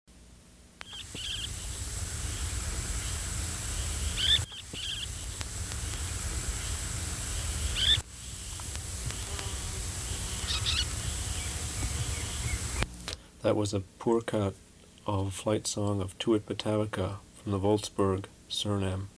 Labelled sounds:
Lilac-tailed Parrotlet (Touit batavicus)
- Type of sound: call
- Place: Voltzberg, Raleighvallen National Park, Suriname